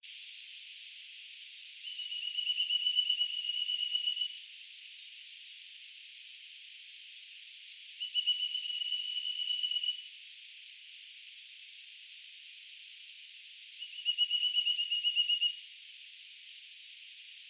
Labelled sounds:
Corsican Nuthatch (Sitta whiteheadi)
- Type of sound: song
- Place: Venaco, Haute-Corse, Corse, France
- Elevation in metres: 1700
- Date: 2015-05-07 14:30